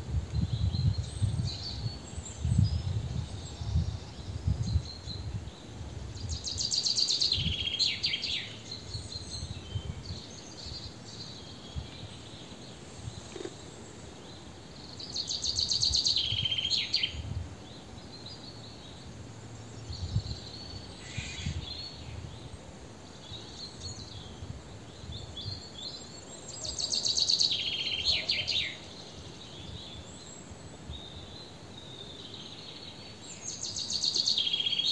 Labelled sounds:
Common Chaffinch (Fringilla coelebs)